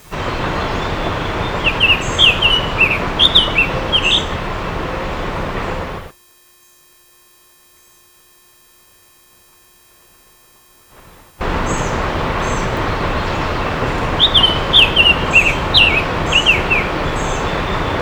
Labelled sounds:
Summer Tanager (Piranga rubra)
- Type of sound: song
- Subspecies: rubra
- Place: Chewacla State Park, Alabama, United States
- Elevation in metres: 180
- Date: 2015-04-18 07:00